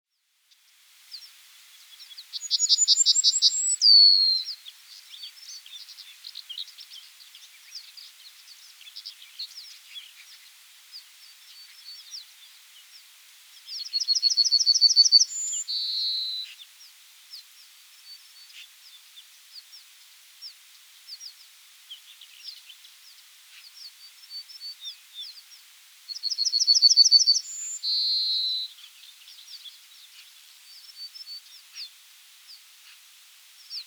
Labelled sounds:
Pine Bunting (Emberiza leucocephalos)
- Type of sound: song
- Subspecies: leucocephalos
- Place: Berel, Altai, Kazakhstan
- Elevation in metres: 1200
- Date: 2013-07-04 12:00
- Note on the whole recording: Same ind